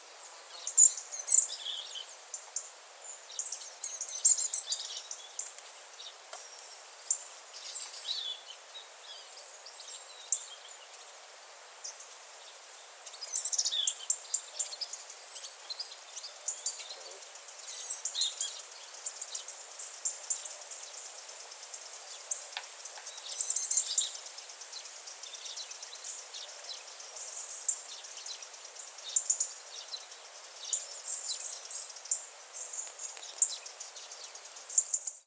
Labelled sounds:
European Robin (Erithacus rubecula)